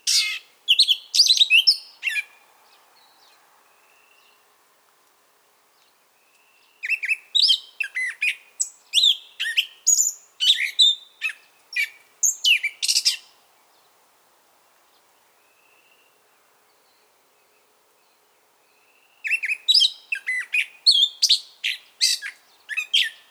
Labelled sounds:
Grey Catbird (Dumetella carolinensis)
- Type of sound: song